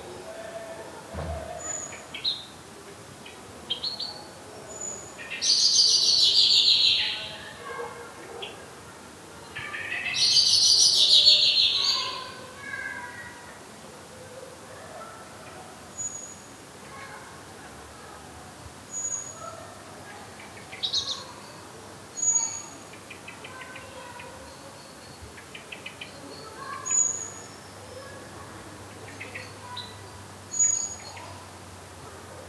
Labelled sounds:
Common Blackbird (Turdus merula)